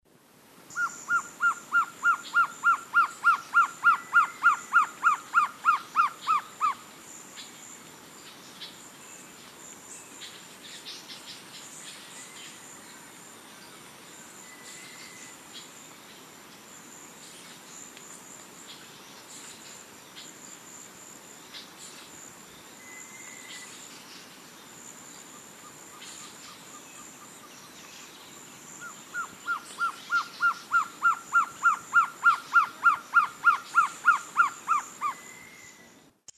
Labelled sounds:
Gartered Trogon (Trogon caligatus)
- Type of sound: Song
- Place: Las Delicias, Nicaragua
- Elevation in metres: 0
- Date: 1991-07-12 07:00